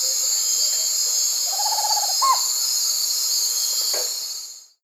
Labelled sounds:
Tropical Screech Owl (Megascops choliba)
- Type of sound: song
- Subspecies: luctisonus
- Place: Centro El Tucan, Colon, Panama
- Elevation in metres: 60
- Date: 2019-01-27 19:15